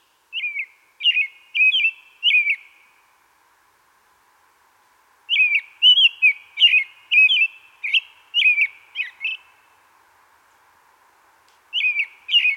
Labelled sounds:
American Robin (Turdus migratorius)